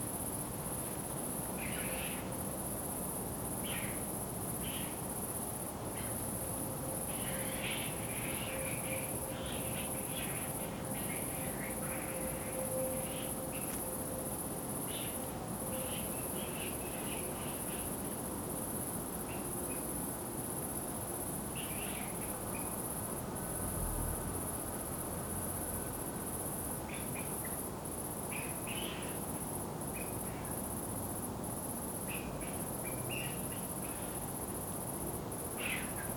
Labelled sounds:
Eurasian Magpie (Pica pica)
- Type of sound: alarm call, call
- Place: Montreuil, Seine-Saint-Denis, Île-de-France, France
- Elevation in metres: 120
- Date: 2019-07-25 04:00
- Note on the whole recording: rather long (2min 15s) nocturnal recording (04h15) of what is presumably Magpies' reaction to the nearby presence of a Tawny Owl (revealed only at end of recording)